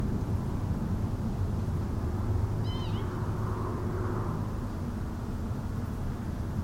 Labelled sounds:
Northern Lapwing (Vanellus vanellus)
- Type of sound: nocturnal flight call
- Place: Mouroux, Seine-et-Marne, Île-de-France, France
- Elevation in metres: 140
- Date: 2022-09-19 01:30